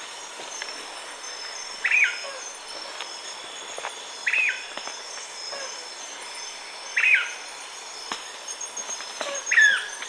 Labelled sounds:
Wallace's Owlet-nightjar (Aegotheles wallacii)
- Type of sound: call